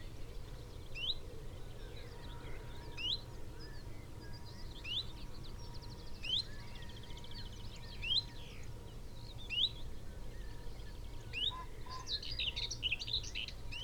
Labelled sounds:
Common Chiffchaff (Phylloscopus collybita)
- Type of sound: call